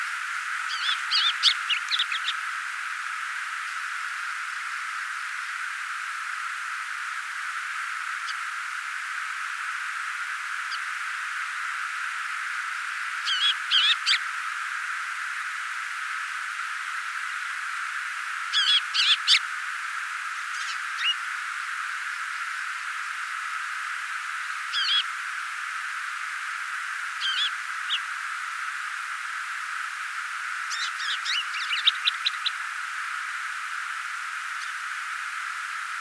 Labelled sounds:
Great Rosefinch (Carpodacus rubicilla)
- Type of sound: call, song
- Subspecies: rubicilla
- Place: bottom of Mt. Kazbek glacier, Mtskheta-Mtianeti, Georgia
- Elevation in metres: 3100
- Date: 2019-06-03 14:00
- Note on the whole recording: song and various calls of a bird in female-type plumage, presumably a 2nd calendar year male, same bird as in XC482933